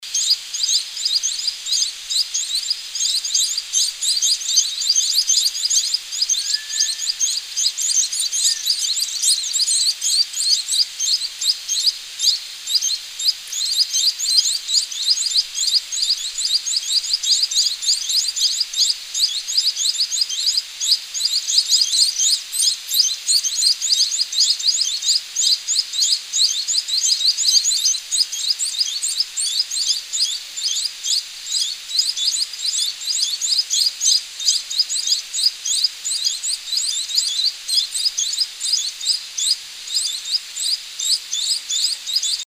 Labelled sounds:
Dusky Munia (Lonchura fuscans)
- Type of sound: call
- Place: Poring Hot Springs, Sabah, Borneo, Malaysia
- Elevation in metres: 460
- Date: 2008-07-01